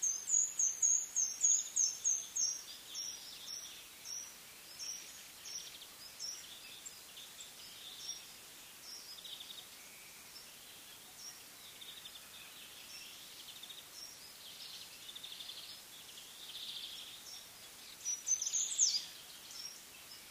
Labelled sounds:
Short-toed Treecreeper (Certhia brachydactyla)